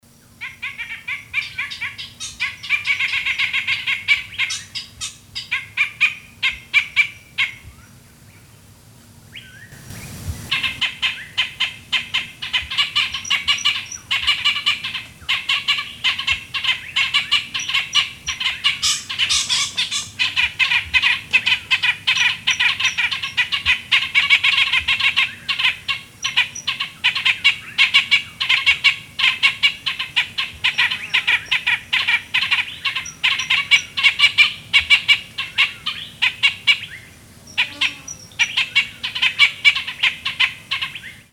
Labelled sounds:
Puff-throated Bulbul (Alophoixus pallidus)
- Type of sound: song
- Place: Bokor, Cambodia
- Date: 2002-03-27